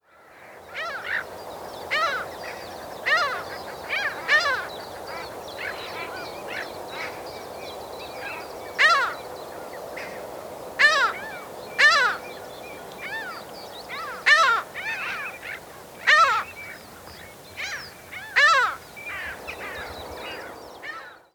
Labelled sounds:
Mediterranean Gull (Ichthyaetus melanocephalus)
- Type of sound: flight call
- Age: adult
- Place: Kruibeke, Oost-Vlaanderen, Vlaanderen, Belgium
- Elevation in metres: 0
- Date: 2020-03-19 09:30
- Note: Fly-by